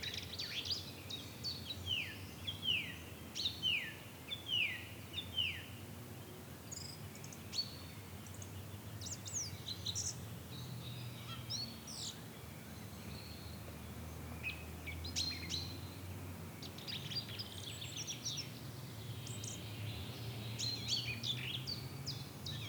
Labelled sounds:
Song Thrush (Turdus philomelos)
- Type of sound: song